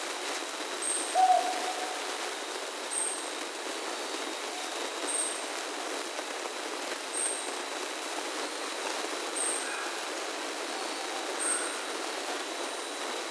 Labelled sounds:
Pemba Scops Owl (Otus pembaensis)
- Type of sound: song
- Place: Pemba North, Ngezi Forest edge, Tanzania
- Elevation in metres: 35
- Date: 2021-01-17 05:40